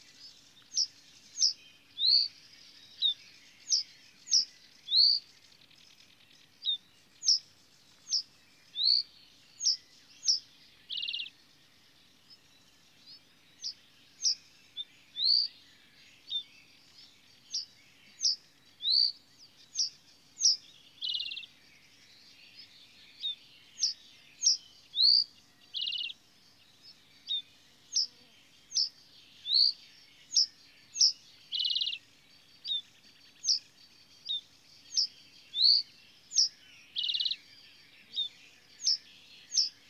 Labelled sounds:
Common Reed Bunting (Emberiza schoeniclus)
- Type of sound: song
- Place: Ärtsjöarna, Falun, Dalarna, Sweden
- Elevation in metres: 180
- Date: 2014-06-07 03:27
- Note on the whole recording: Song from a bird in the reed. Cloudy weather after rain